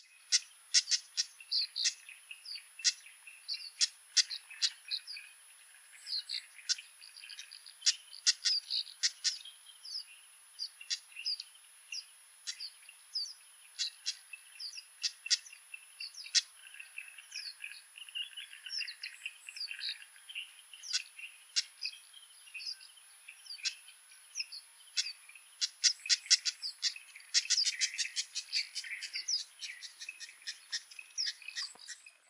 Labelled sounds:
Stejneger's Stonechat (Saxicola stejnegeri)
- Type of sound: alarm call
- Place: Nong Pen, Vientiane Prefecture, Laos
- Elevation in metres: 160
- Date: 2023-09-30 09:00
- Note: First-winter (male) calling; also in background: loudspeaker with Germain's Swiftlet calls from nearby swiftlet farm